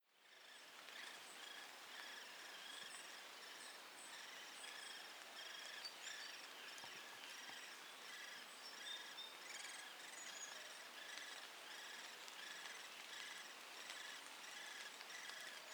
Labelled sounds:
Great Spotted Woodpecker (Dendrocopos major)
- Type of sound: begging call
- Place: Ganshoren, Brussels Hoofdstedelijk Gewest, Belgium
- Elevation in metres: 30
- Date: 2019-05-08 09:34
- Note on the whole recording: Editing: Normalizing (20db) ,High Pass filtering (1,5 KHz 6db) Behavior: at around 0:55 an adult (male) arrives and starts feeding, upon which the pulli intensify their begging calls Circumstances: it was raining a bit during the recording